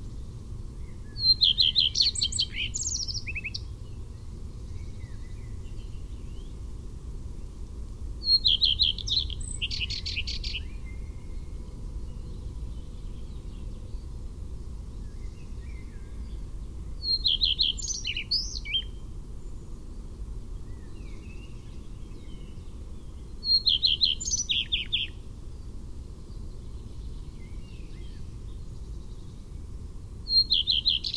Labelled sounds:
Common Redstart (Phoenicurus phoenicurus)